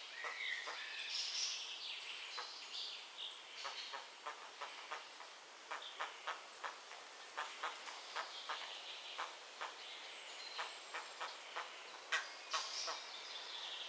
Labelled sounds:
Grey Heron (Ardea cinerea)